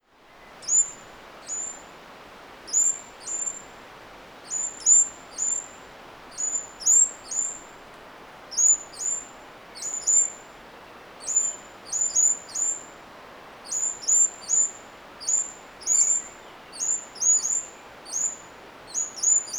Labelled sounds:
Madeira Firecrest (Regulus madeirensis)
- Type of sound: alarm call
- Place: Madeira, Portugal
- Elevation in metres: 800
- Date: 2016-04-29 13:05